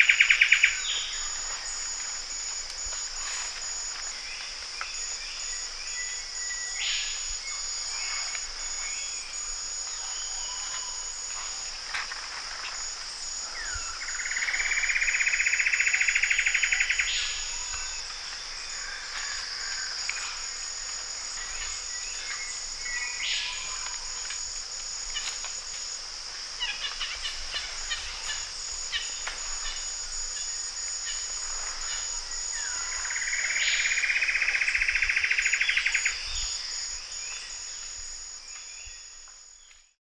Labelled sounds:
Common Paradise Kingfisher (Tanysiptera galatea)
- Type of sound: song